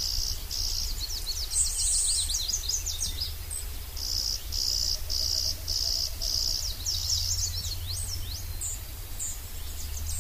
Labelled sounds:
Clay-colored Sparrow (Spizella pallida)
- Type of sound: song